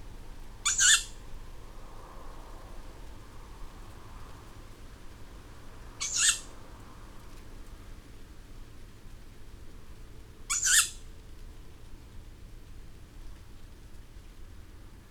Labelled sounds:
Tawny Owl (Strix aluco)
- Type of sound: call